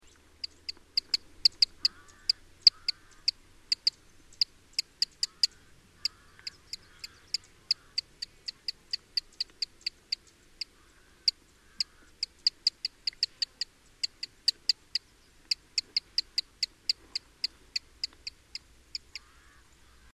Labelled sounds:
Subdesert Brush Warbler (Nesillas lantzii)
- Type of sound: call
- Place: Tulear plains, Toliara, Madagascar
- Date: 2012-10-16 10:00